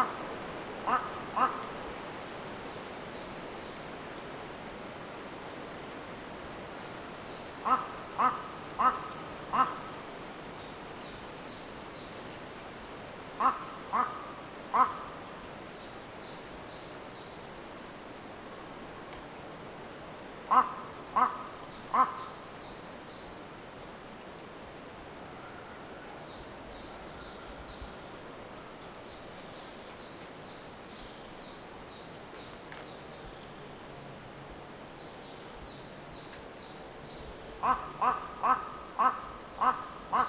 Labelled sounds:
Northern Raven (Corvus corax)
- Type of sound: call